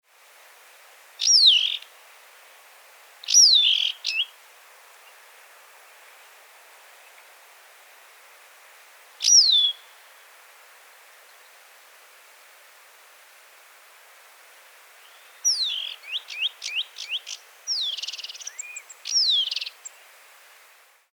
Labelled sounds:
Littoral Rock Thrush (Monticola imerina)
- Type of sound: song
- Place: Anakao area, Madagascar
- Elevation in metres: 0
- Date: 2019-08-06